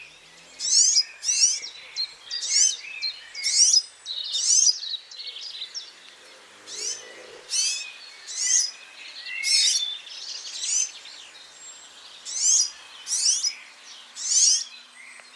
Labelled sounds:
European Serin (Serinus serinus)
- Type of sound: call
- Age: adult
- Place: Plouézec, Côtes-d'Armor, Bretagne, France
- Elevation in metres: 60
- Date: 2021-03-21 11:00